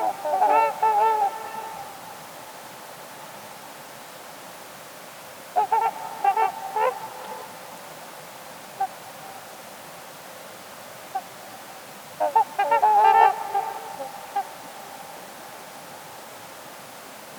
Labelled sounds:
Trumpeter Swan (Cygnus buccinator)
- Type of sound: call